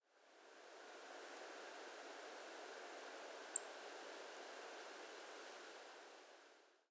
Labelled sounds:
Song Thrush (Turdus philomelos)
- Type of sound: flight call
- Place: Tychy Hetmańska (near Tychy), Tychy, śląskie, Poland
- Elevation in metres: 260
- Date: 2019-10-06 02:31